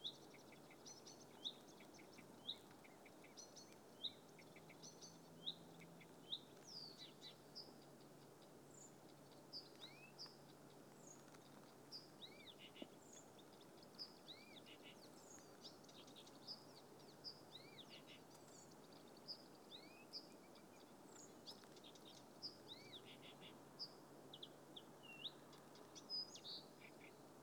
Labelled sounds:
Blyth's Reed Warbler (Acrocephalus dumetorum)
- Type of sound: song